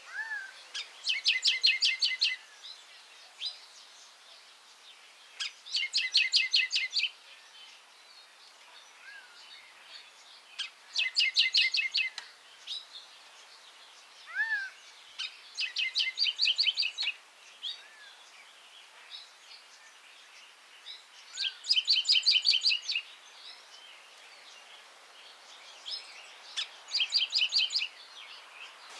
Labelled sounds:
Canyon Towhee (Melozone fusca)
- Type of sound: song